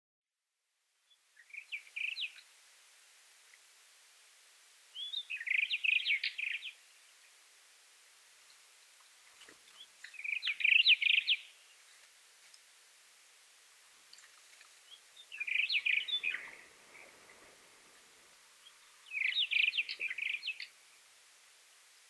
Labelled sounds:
White-crowned Wheatear (Oenanthe leucopyga)
- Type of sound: song
- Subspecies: leucopyga
- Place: Rissani, Morocco
- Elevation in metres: 770
- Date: 2014-03-10 20:00
- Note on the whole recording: Heavy wind reduction